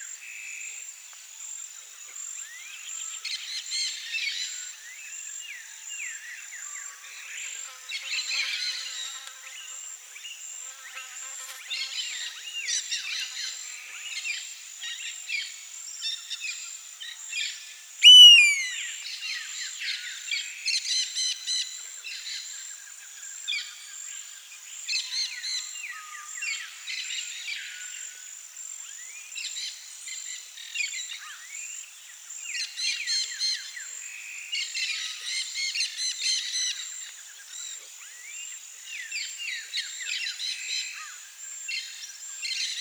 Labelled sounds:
Grey-lined Hawk (Buteo nitidus)
- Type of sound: call